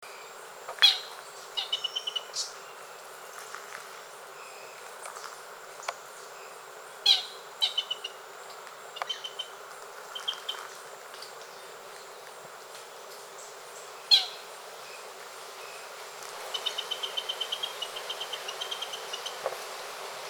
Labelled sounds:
Kinglet Manakin (Machaeropterus regulus)
- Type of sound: alarm call, call, song
- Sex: male
- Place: Belmonte, Bahia, Brazil
- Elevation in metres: 20
- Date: 2017-08-16 11:00
- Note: FCF2277 - Fonoteca Casa da Floresta